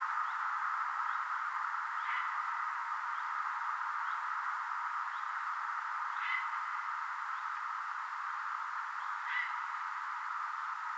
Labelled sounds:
Grey Heron (Ardea cinerea)
- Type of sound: flight call
- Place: Augsburg, east of Siebenbrunn, Bavarian Swabia, Bavaria (Freuwe), Germany
- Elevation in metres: 500
- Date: 2014-08-13 06:00
- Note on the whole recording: in mixed forest...sound was trapped